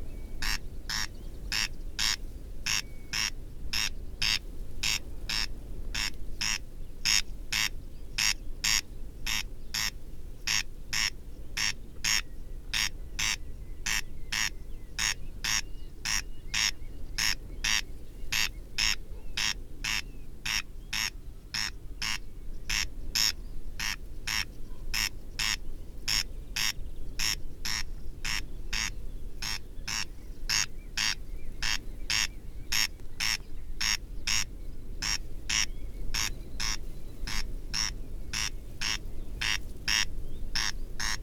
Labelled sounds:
Corn Crake (Crex crex)
- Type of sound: song